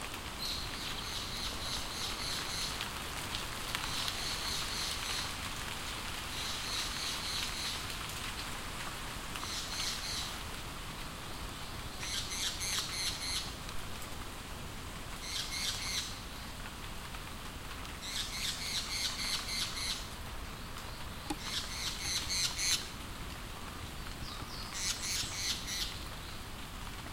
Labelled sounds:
Plain Parakeet (Brotogeris tirica)
- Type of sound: call
- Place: Parque do Zizo, Sao Paulo State, Brazil
- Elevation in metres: 700
- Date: 2005-11-25 6:40
- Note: montane forest. drizzle